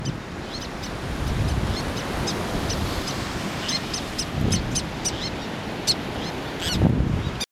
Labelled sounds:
Least Tern (Sternula antillarum)
- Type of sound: call
- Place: Honduras Barra Muerta, Palacios, Honduras
- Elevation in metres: 0
- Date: 2012-06-22